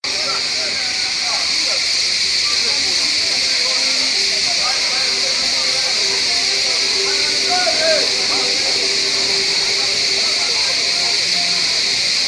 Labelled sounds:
Amur Falcon (Falco amurensis)
- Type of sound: flight call
- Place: Choma, Choma, Southern, Zambia
- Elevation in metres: 1300
- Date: 2014-02-27 17:00
- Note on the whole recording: The sound of thousands of Amur Falcons circling above Choma town centre as they come in to roost